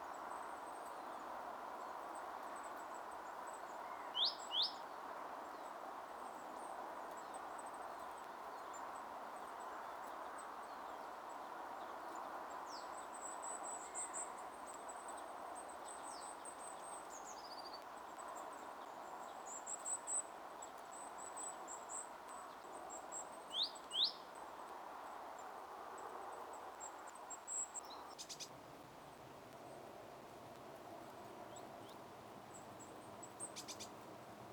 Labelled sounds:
Great Tit (Parus major)